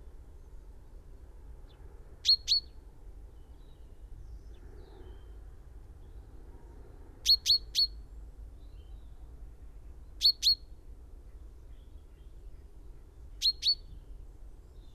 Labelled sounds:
Common Chaffinch (Fringilla coelebs)
- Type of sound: call